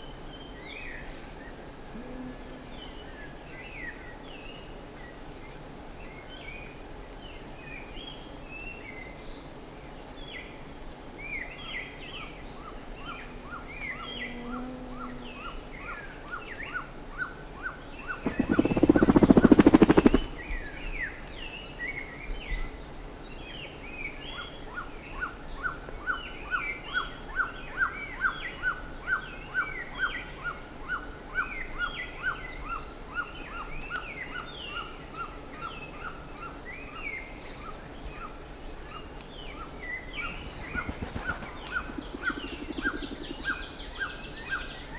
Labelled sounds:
Andean Guan (Penelope montagnii)
- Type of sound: call